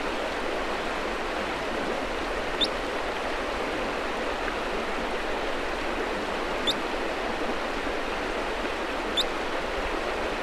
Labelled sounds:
Double-banded Plover (Charadrius bicinctus)
- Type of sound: alarm call